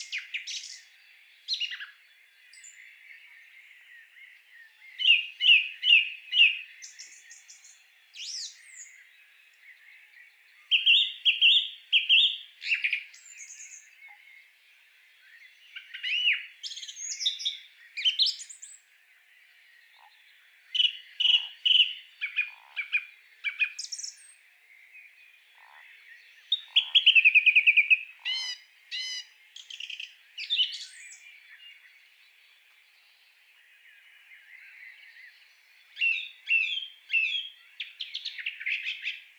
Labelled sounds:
Song Thrush (Turdus philomelos)
- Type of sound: song